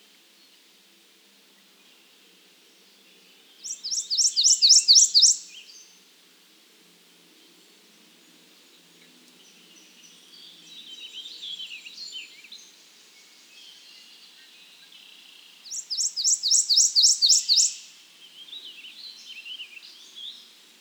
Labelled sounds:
Prothonotary Warbler (Protonotaria citrea)
- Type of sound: song